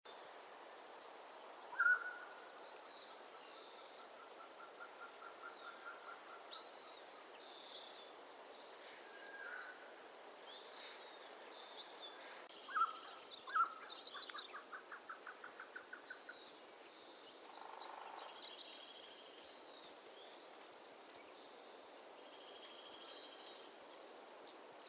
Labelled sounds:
Mountain Quail (Oreortyx pictus)
- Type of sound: call, song
- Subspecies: confinis
- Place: La Corona Arriba, Sierra San Pedro Martir, Baja California, Mexico
- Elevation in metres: 2500
- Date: 2006-05-09
- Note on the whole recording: 2nd cut, excited multiple bird interactions